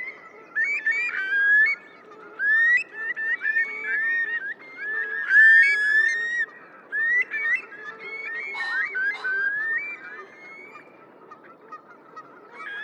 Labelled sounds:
Eurasian Curlew (Numenius arquata)